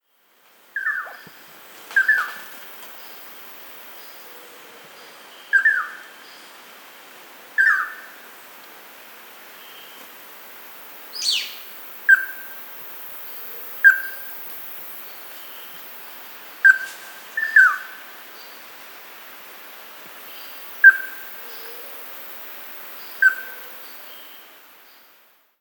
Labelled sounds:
Lance-tailed Manakin (Chiroxiphia lanceolata)
- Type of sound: song
- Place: Mariato District, Veraguas Province, Panama
- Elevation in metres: 130
- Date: 2020-03-13 12:30